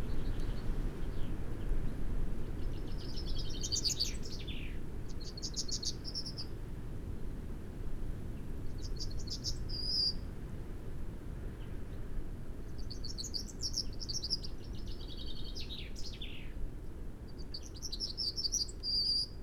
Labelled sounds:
Yellowhammer (Emberiza citrinella)
- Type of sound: song